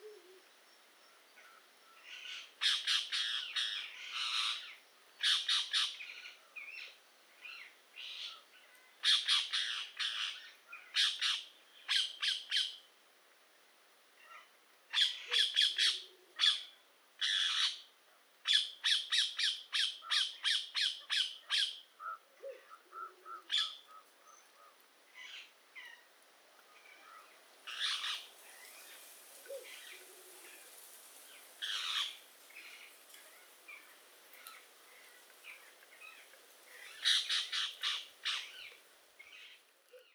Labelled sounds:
Rose-ringed Parakeet (Psittacula krameri)
- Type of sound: call